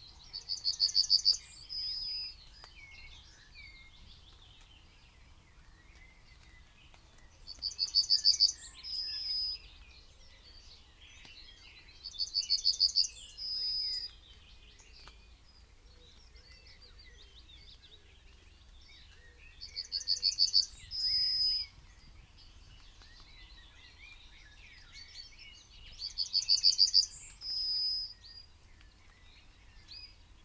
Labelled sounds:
Yellowhammer (Emberiza citrinella)
- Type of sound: song